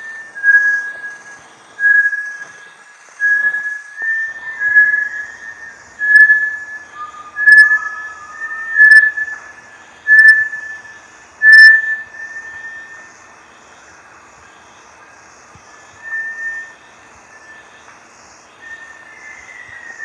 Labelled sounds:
Bartlett's Tinamou (Crypturellus bartletti)